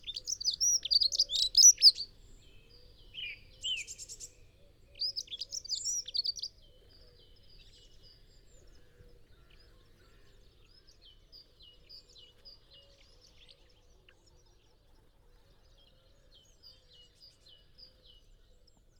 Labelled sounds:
Dunnock (Prunella modularis)
- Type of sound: song
- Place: Ryedale District (near Helperthorpe), North Yorkshire, England, United Kingdom
- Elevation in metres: 80
- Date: 2018-02-18 06:41